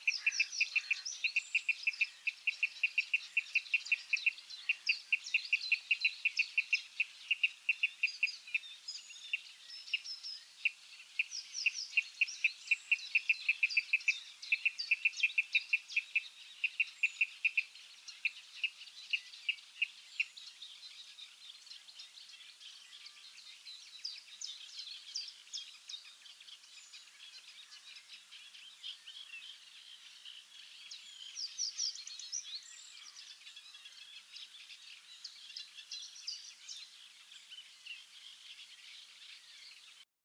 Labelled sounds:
Water Rail (Rallus aquaticus)
- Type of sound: song